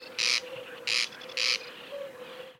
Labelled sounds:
Corn Crake (Crex crex)
- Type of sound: song
- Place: Biebrzański NP, Gmina Jaświły, Mońki County, Podlaskie Voivodeship, Poland
- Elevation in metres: 110
- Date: 2022-06-05 15:00
- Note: marshes & bushes along a river bank